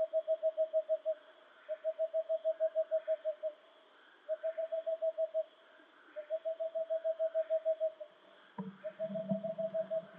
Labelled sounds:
Whiskered Screech Owl (Megascops trichopsis)
- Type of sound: song